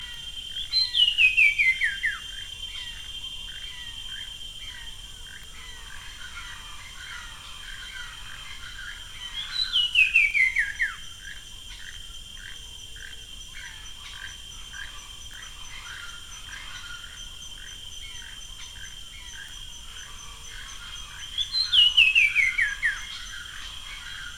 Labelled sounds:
Sumichrast's Wren (Hylorchilus sumichrasti)
- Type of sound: song
- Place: Vega del Sol area, Oaxaca, Mexico
- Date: 2003-04-17 08:30
- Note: ID certainty 100%. (Archiv. tape 169 side A track 7 seq. A)